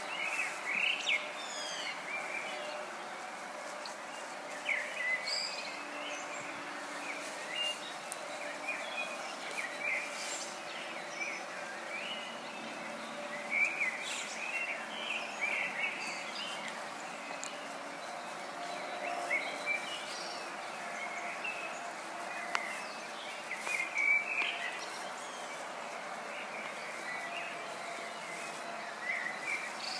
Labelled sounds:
Common Blackbird (Turdus merula)
- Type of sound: song